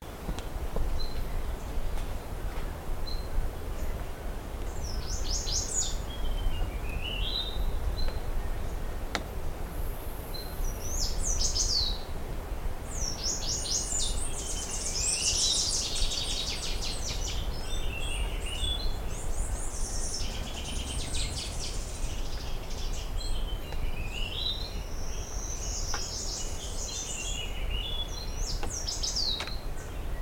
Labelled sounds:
Dusky-headed Brushfinch (Atlapetes fuscoolivaceus)
- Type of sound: call, song
- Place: PNN Cueva de los Guácharos, Acevedo, Huila, Colombia
- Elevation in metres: 1810
- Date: 2001-11-01